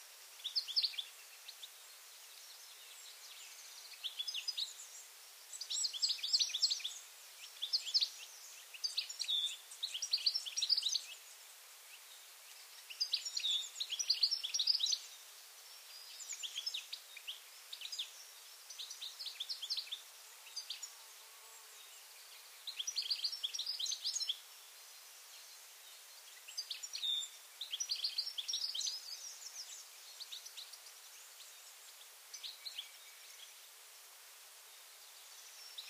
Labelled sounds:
European Goldfinch (Carduelis carduelis)